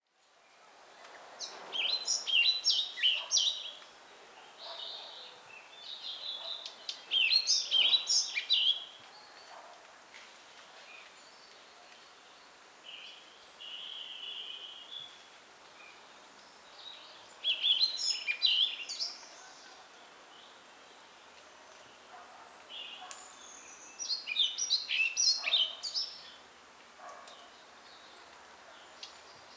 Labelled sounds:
Atlas Pied Flycatcher (Ficedula speculigera)
- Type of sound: song
- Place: Ain Draham, Jendouba, Tunisia
- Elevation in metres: 650
- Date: 2015-05-13 19:00